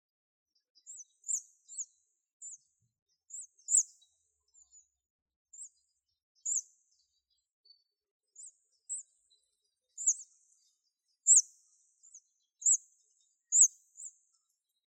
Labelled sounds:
Hawfinch (Coccothraustes coccothraustes)
- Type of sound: call
- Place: Hjälstaviken, Sweden
- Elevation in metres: 0
- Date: 2021-11-06 14:00